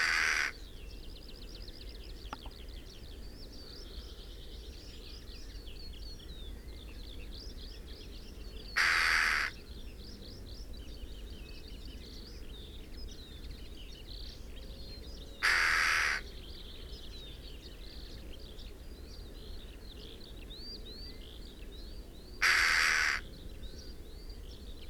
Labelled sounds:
Western Jackdaw (Coloeus monedula)
- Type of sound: call